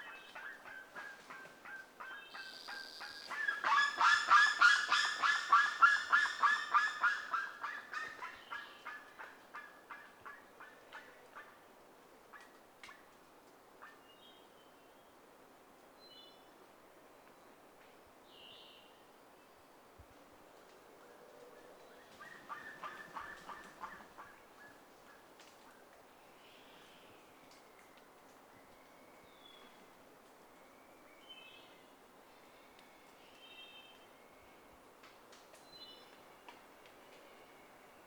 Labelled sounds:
Cauca Guan (Penelope perspicax)
- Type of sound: alarm call